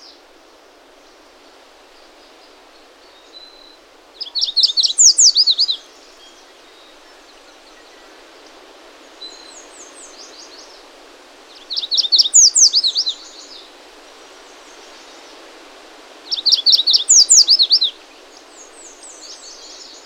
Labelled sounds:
American Yellow Warbler (Setophaga aestiva)